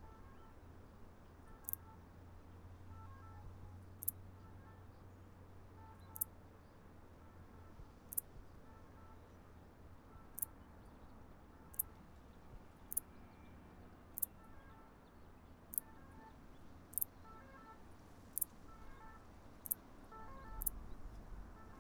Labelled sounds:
Perez's Saddle Bush-cricke (Parasteropleurus perezii)
- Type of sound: calling song